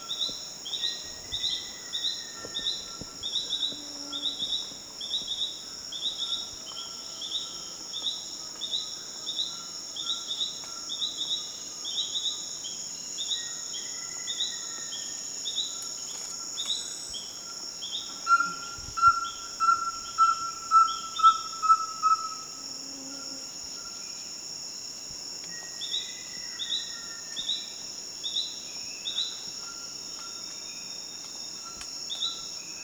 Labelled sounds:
Rusty-belted Tapaculo (Liosceles thoracicus)
- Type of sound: song